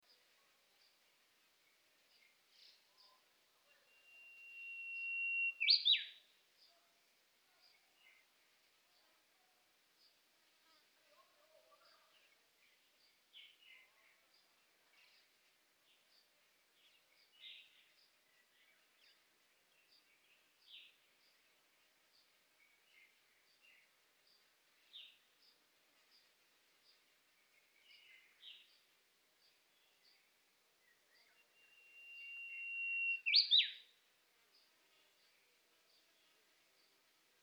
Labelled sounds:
Brown-flanked Bush Warbler (Horornis fortipes)
- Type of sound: song
- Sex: male
- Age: adult
- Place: Haiwan Forest Park, Fengxian, Shanghai, China
- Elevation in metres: 0
- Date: 2023-05-21 09:55